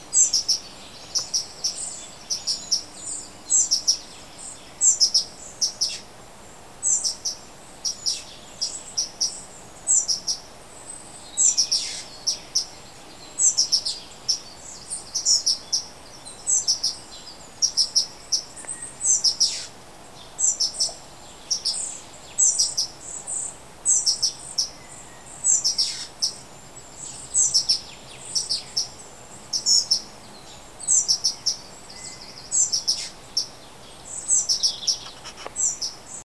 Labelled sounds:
Spotted Flycatcher (Muscicapa striata)
- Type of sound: alarm call